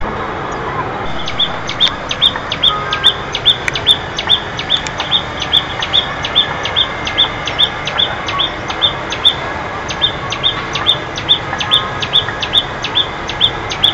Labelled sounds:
Common Tailorbird (Orthotomus sutorius)
- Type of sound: song
- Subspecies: longicauda
- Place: Lao Cai, Vietnam
- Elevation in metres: 160
- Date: 2009-04-06 16:00